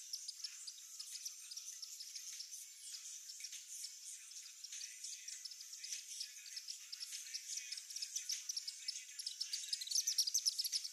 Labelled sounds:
Sick's Swift (Chaetura meridionalis)
- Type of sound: call